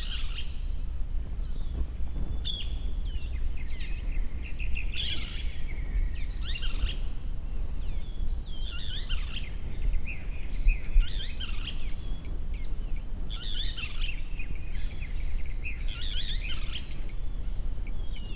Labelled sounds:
Boat-billed Flycatcher (Megarynchus pitangua)
- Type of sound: song